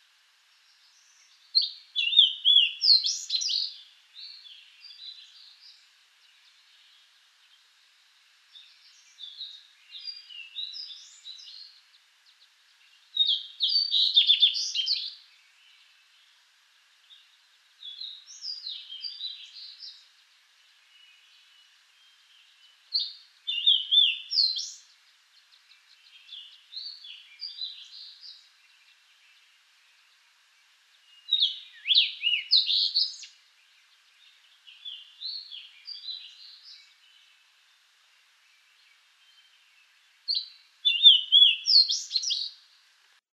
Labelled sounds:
Slate-colored Fox Sparrow (Passerella schistacea)